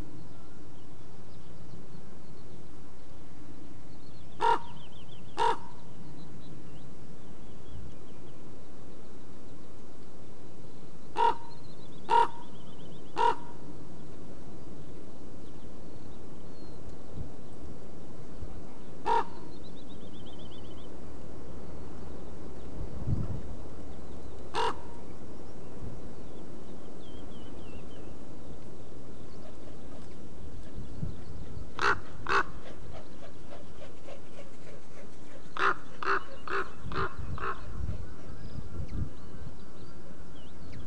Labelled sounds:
Northern Raven (Corvus corax)
- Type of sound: call